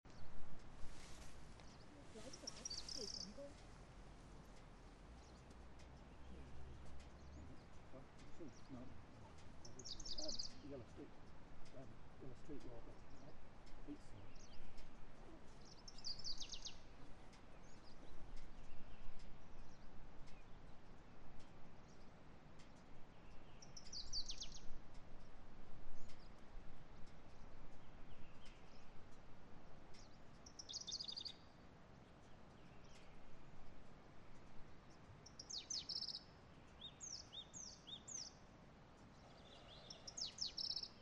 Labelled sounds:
Yellow-streaked Warbler (Phylloscopus armandii)
- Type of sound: song
- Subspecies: perplexus
- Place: Baxi, Sichuan, China
- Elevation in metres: 3600
- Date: 2016-05-26 09:00